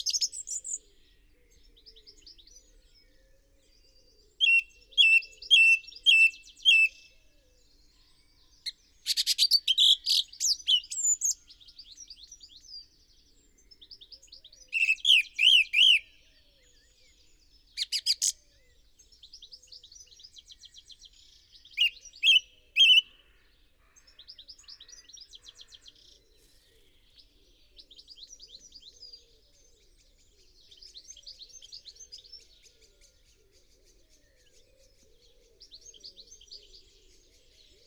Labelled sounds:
Song Thrush (Turdus philomelos)
- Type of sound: song
- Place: Ryedale District (near Helperthorpe), North Yorkshire, England, United Kingdom
- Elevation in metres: 80
- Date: 2017-06-21 05:29